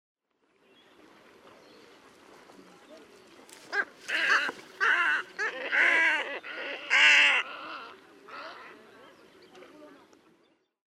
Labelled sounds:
Squacco Heron (Ardeola ralloides)
- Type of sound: call